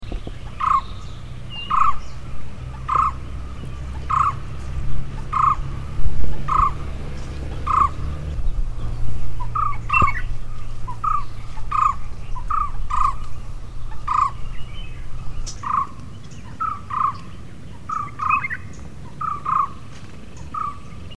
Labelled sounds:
White-cheeked Barbet (Psilopogon viridis)
- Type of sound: song
- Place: Bodi Ghat, India
- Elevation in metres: 650
- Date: 2010-01-16